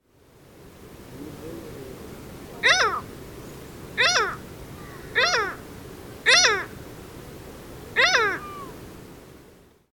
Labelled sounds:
Mediterranean Gull (Ichthyaetus melanocephalus)
- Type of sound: call
- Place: Mimizan, Landes, Nouvelle-Aquitaine, France
- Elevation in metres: 0
- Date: 2021-02-21 14:30